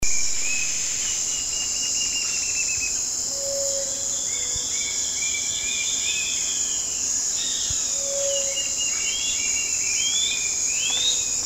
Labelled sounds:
Duida Woodcreeper (Lepidocolaptes duidae)
- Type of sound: song
- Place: San Lorenzo, Loreto, Peru
- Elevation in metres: 160
- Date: 2013-06-11 08:00